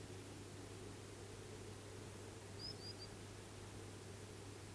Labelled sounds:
Common Sandpiper (Actitis hypoleucos)
- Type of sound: nocturnal flight call
- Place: Great Britain (near Dunfermline), Fife, Scotland, United Kingdom
- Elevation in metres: 80
- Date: 2021-05-13 00:05